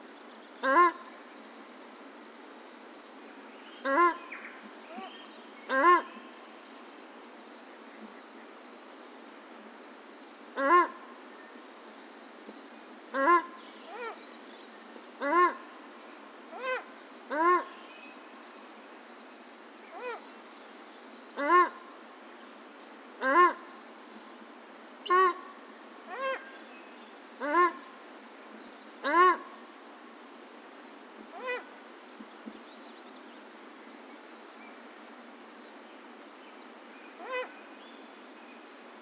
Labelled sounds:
Paradise Shelduck (Tadorna variegata)
- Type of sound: alarm call
- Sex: female, male
- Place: Bullock Creek Road, Paparoa National Park, Buller District, West Coast, New Zealand
- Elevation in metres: 90
- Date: 2014-01-04 18:00